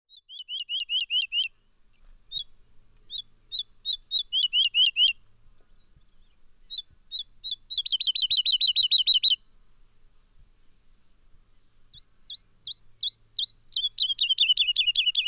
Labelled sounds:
Woodlark (Lullula arborea)
- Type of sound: song
- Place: Montegrosso, Haute-Corse, Corse, France
- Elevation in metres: 220
- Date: 2015-06-02 12:00